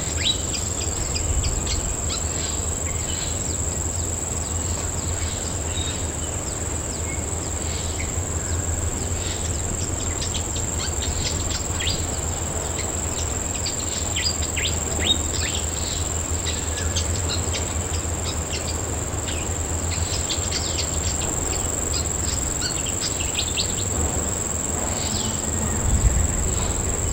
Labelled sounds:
Malaysian Pied Fantail (Rhipidura javanica)
- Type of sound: call